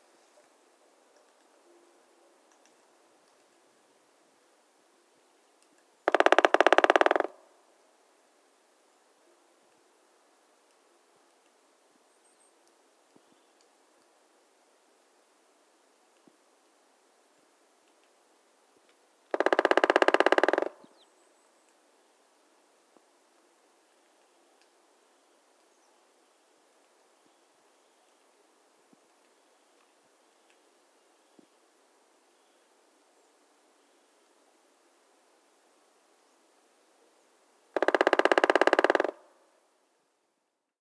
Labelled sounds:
Eurasian Three-toed Woodpecker (Picoides tridactylus)
- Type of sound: drumming